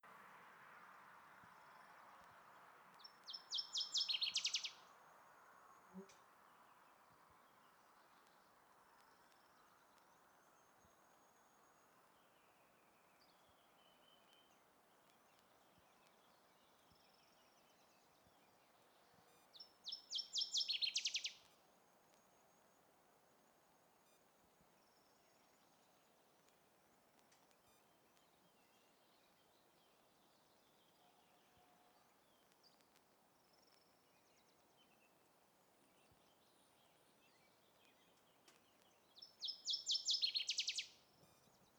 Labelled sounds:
Northern Waterthrush (Parkesia noveboracensis)
- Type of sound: song
- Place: Rose Lake (near 150 Mile House), Cariboo, British Columbia, Canada
- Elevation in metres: 1000
- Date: 2017-05-25 10:14